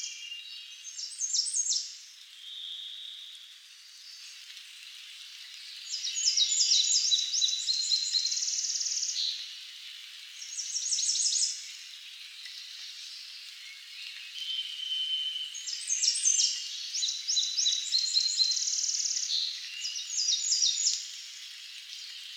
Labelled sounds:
American Redstart (Setophaga ruticilla)
- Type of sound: song